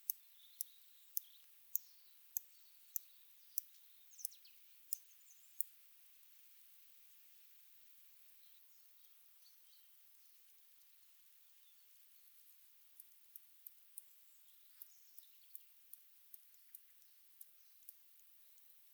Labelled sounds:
Large Marsh Grasshopper (Stethophyma grossum)
- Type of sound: calling song
- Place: Arrondissement de Quimper (near Plouhinec), Finistere, Brittany, France
- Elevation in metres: 60
- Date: 2023-09-15 12:00